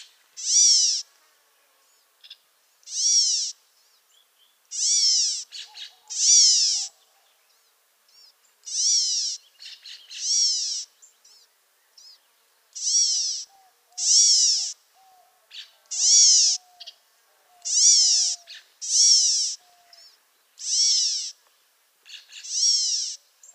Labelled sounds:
California Gnatcatcher (Polioptila californica)
- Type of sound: call